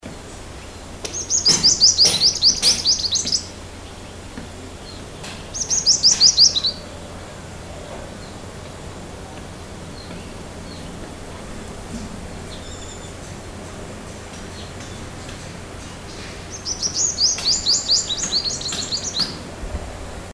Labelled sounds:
Purple Sunbird (Cinnyris asiaticus)
- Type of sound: call
- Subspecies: asiaticus
- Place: Tiger Camp Lodge, Pampapuri, Uttarakhand, India
- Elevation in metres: 600
- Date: 2011-03-05